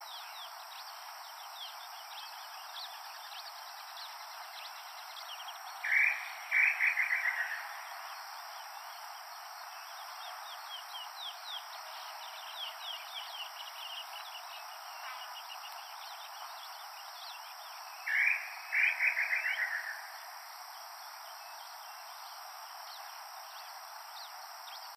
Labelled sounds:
Tataupa Tinamou (Crypturellus tataupa)
- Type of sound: song
- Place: Três Rios, Rio de Janeiro, Brazil
- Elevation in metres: 320
- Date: 2011-01-07 18:10